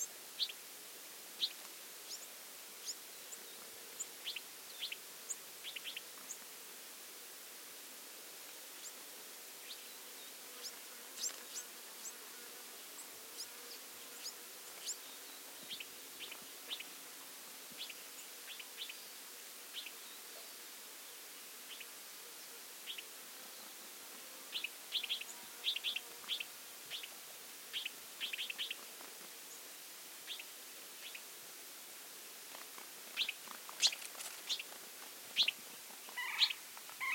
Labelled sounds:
Bewick's Wren (Thryomanes bewickii)